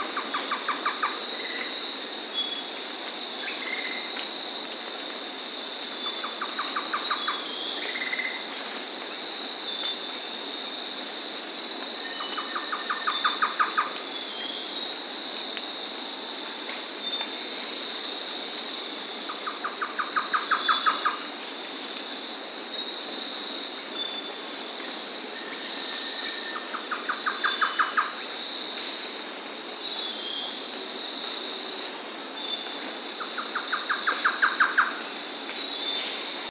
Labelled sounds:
Orange-breasted Trogon (Harpactes oreskios)
- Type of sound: song